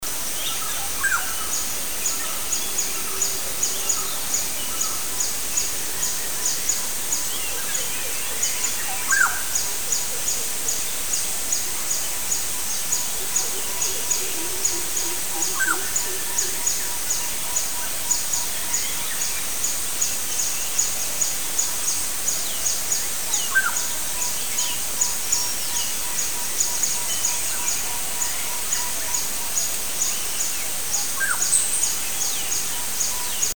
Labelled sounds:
Black-hooded Oriole (Oriolus xanthornus)
- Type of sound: call, song
- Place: Mollem, Bhagwan mahavir WLS Goa, India
- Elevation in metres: 100
- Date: 2016-02-13 09:30